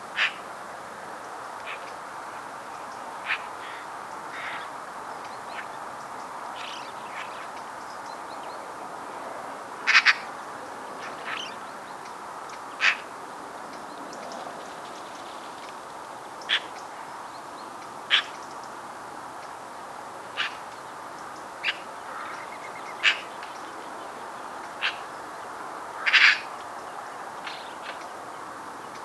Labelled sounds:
Eurasian Magpie (Pica pica)
- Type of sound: call